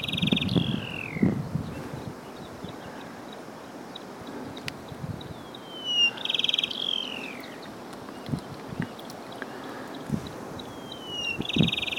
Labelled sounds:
African Rock Pipit (Anthus crenatus)
- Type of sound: song